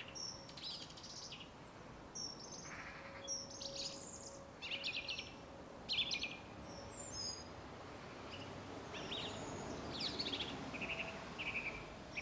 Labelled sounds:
Song Thrush (Turdus philomelos)